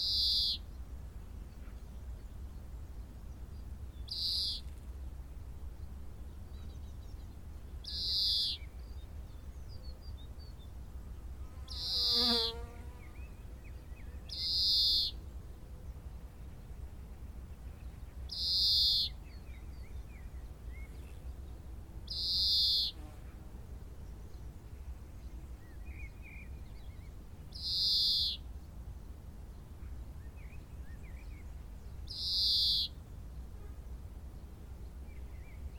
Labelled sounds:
European Greenfinch (Chloris chloris)
- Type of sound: song